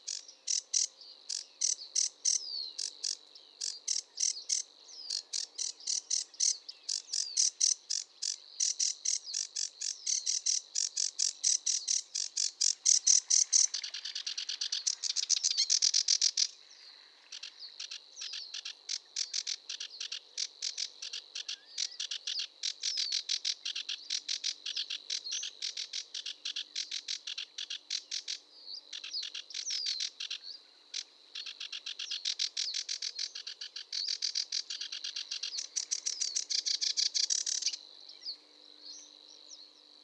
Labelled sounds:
Sedge Warbler (Acrocephalus schoenobaenus)
- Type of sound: song